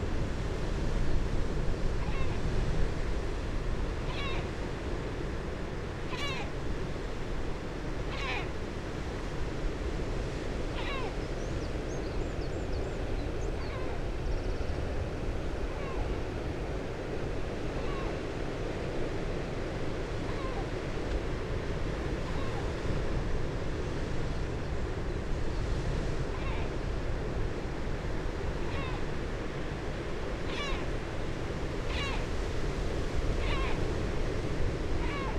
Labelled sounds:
Great Black-backed Gull (Larus marinus)
- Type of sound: flight call